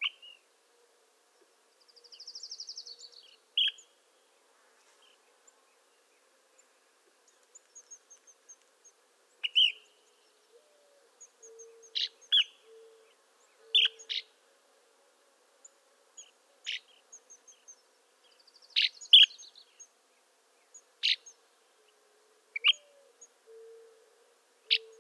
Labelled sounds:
Ash-throated Flycatcher (Myiarchus cinerascens)
- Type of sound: call